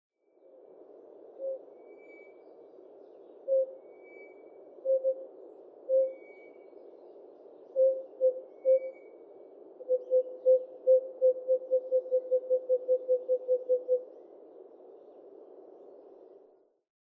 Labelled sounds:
Tambourine Dove (Turtur tympanistria)
- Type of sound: song
- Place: Oribi gorge, Kwazulu-Natal, South Africa
- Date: 2014-10-31 10:00